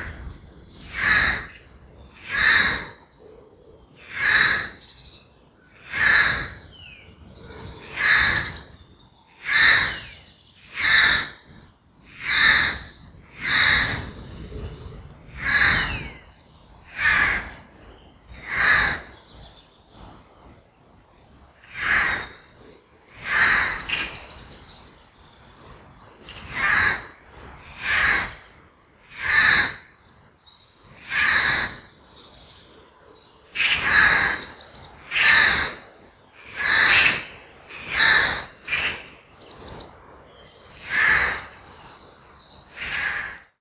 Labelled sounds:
Eurasian Jay (Garrulus glandarius)